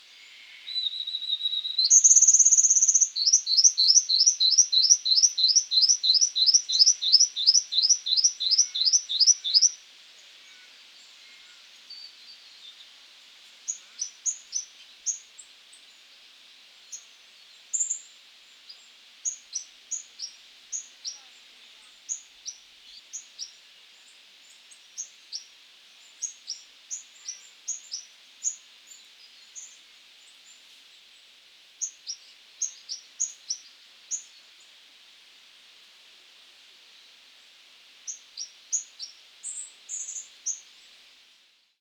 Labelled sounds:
Brown Gerygone (Gerygone mouki)
- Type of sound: call, song
- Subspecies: richmondi
- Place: North Narrabeen, New South Wales, Australia
- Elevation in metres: 10
- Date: 2017-06-17 10:00
- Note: Just want to confirm the call starting at 0:03 is a Brown Gerygone also. The calls were from a feeding party of vocal Brown Gerygone with at least one Brown Thornbill seen nearby as well as Eastern Spinebill in the mix. Not clear if the call at 0:12 is Scarlet Honeyeater or mimicry